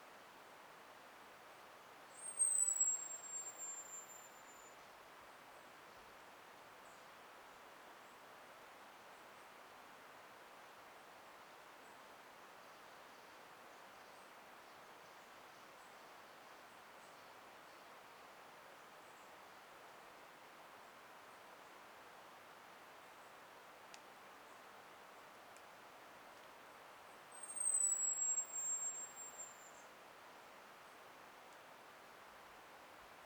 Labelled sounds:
Barred Fruiteater (Pipreola arcuata)
- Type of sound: song
- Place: Apaya, Satipo Province, Junin, Peru
- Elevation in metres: 2600
- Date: 2018-03-08 09:30